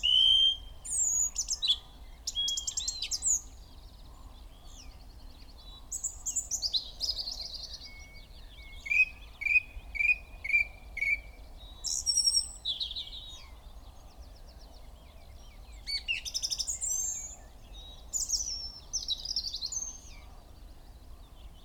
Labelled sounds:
Song Thrush (Turdus philomelos)
- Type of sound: song